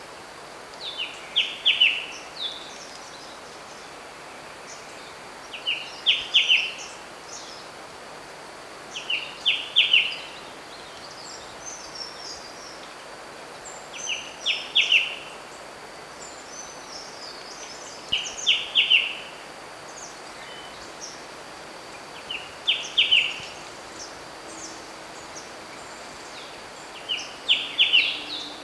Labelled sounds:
Blyth's Shrike-babbler (Pteruthius aeralatus)
- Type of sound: song
- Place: Mount Kinabalu, Liwagu Restaurant, Sabah, Borneo, Malaysia
- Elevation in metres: 1600
- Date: 1982-11-05 11:00
- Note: One in forest canopy